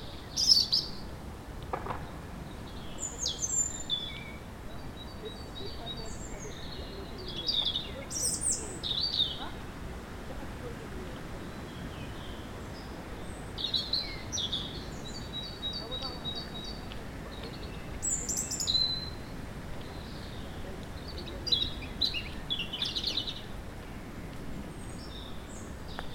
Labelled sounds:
European Robin (Erithacus rubecula)
- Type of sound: song